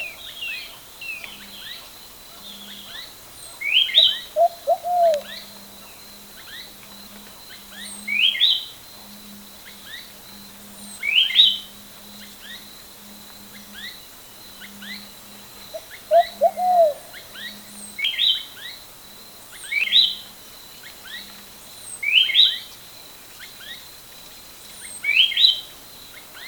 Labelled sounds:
Plumbeous Pigeon (Patagioenas plumbea)
- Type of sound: song